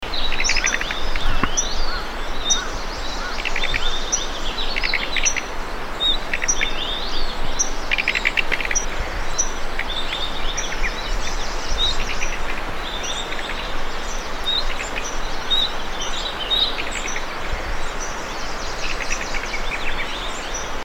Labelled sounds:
White-browed Bush Robin (Tarsiger indicus)
- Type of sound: call
- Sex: male
- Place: Tang Jia He Nature Reserve, Sichuan, China
- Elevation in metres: 2200
- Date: 2012-06-18 15:25
- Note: Possibly an alarm call - in response to playback. The bird was sitting in the lower branches of a deciduous tree in full view whilst calling